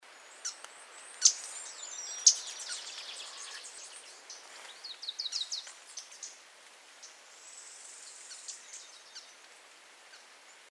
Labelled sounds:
Buff-winged Starfrontlet (Coeligena lutetiae)
- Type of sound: call
- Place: Huancabamba, Piura, Peru
- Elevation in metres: 2900
- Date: 2014-06-12 07:00
- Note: Natural calls (the dull 'unk') from bird in treeline stunted woodland. Fog and some light rain